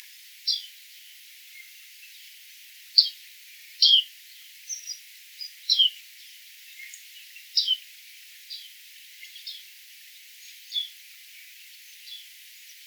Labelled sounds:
Bearded Reedling (Panurus biarmicus)
- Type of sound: call
- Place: Saxony (near Rietschen), Dresden, Sachsen, Germany
- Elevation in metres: 150
- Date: 2017-08-01 06:00